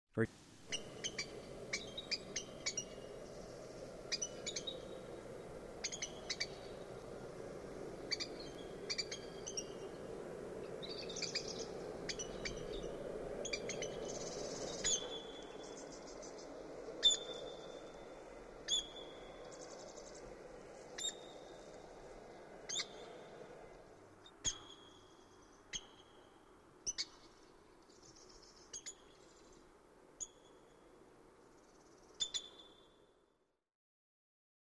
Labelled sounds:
Virginia Rail (Rallus limicola)
- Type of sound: alarm call
- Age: adult
- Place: Greater Vancouver A (near Richmond), Metro Vancouver, British Columbia, Canada
- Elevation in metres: 10
- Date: 1982-07-01 07:00